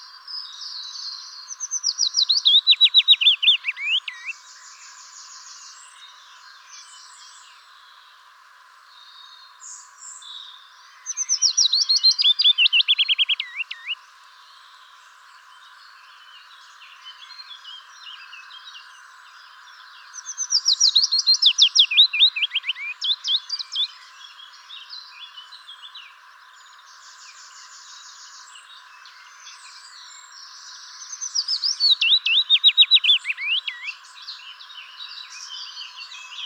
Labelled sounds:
Willow Warbler (Phylloscopus trochilus)
- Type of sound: song